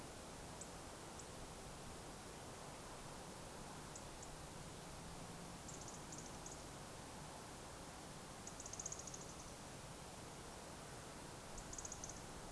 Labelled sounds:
European Robin (Erithacus rubecula)
- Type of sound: call, song
- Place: Nürtingen Galgenberg, Stuttgart, Baden-Württemberg, Germany
- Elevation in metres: 380
- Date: 2012-09-23 06:30